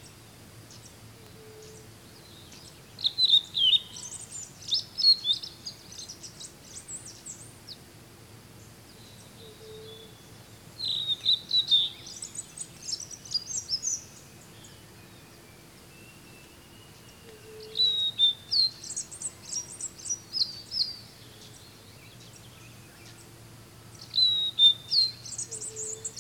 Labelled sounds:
Andean Slaty Thrush (Turdus nigriceps)